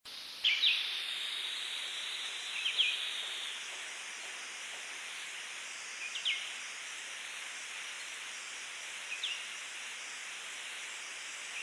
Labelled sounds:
Chivi Vireo (Vireo chivi)
- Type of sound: song
- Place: Igarapé do Limão, Ilha do Curuá, Arquipélago do Bailique, Macapá, Amapá, Brazil
- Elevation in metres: 30
- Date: 1996-11-14 8:46
- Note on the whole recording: DCB 122-8a